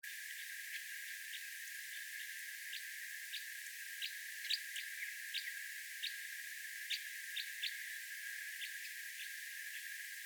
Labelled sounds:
Red Crossbill (Loxia curvirostra)
- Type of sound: flight call
- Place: Cheboksary, gorod Cheboksary, Республика Чувашская - Чувашия, Russian Federation
- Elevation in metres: 190
- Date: 2014-12-11 10:00